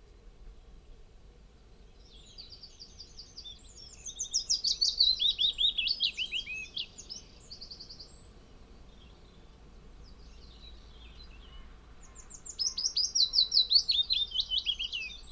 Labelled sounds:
Willow Warbler (Phylloscopus trochilus)
- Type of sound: song